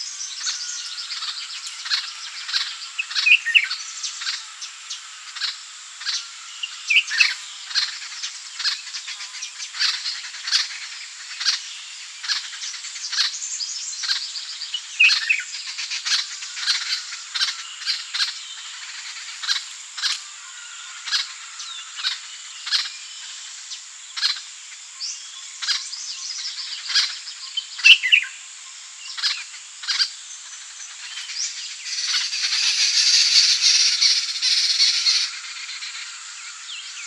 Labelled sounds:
Hinde's Babbler (Turdoides hindei)
- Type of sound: communal chatter